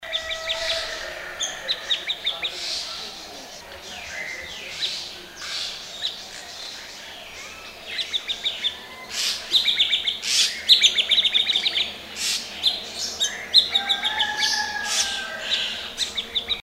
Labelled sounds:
Golden-fronted Leafbird (Chloropsis aurifrons)
- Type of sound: call
- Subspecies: aurifrons
- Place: Wildgrass Lodge, Golaghat, Assam, India
- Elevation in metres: 90
- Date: 2012-11-25 11:30